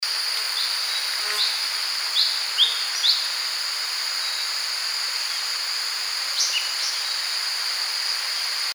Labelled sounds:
Bornean Leafbird (Chloropsis kinabaluensis)
- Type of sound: call
- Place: Bakalalan-Bario Rd, Sarawak, Malaysia
- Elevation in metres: 1150
- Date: 2014-04-15 09:30
- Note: A common species in the montane forest of this area, usually in the canopy